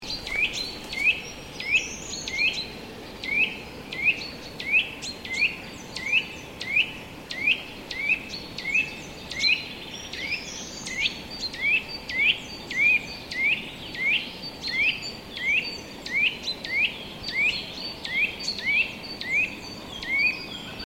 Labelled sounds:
Eurasian Nuthatch (Sitta europaea)
- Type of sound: song
- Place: Posterholt, Limburg, Netherlands
- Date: 2009-03-22
- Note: Not sure wether this is song or call